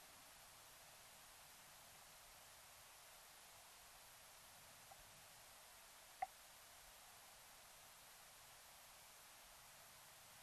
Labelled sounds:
Tawny Owl (Strix aluco)
- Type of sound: song